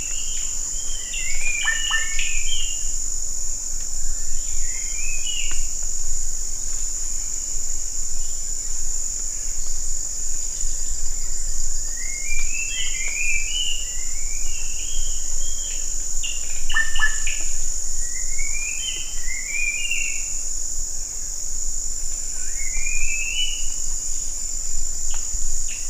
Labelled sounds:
Sulawesi Babbler (Pellorneum celebense)